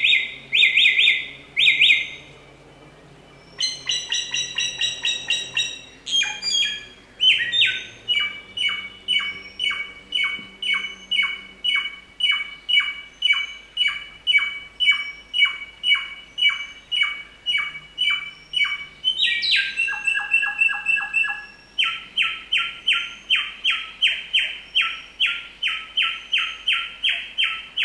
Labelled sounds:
Bare-throated Whistler (Pachycephala nudigula)
- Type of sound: song